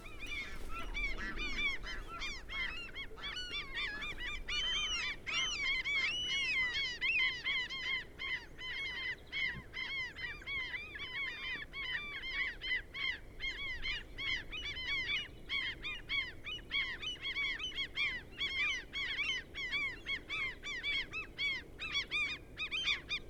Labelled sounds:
Common Gull (Larus canus)
- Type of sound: call, flight call
- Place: Dervaig, Argyll and Bute, Scotland, United Kingdom
- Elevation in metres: 0
- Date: 2015-04-16 06:34
- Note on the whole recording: Mew gull flight calls ... not filtered ... parabolic